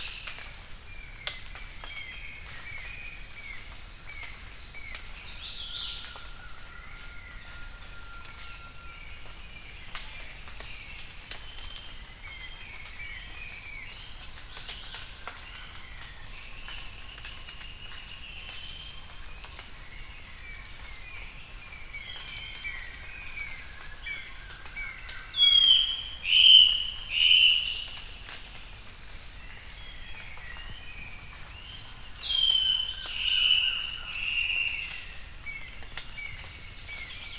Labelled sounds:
Black-spotted Bare-eye (Phlegopsis nigromaculata)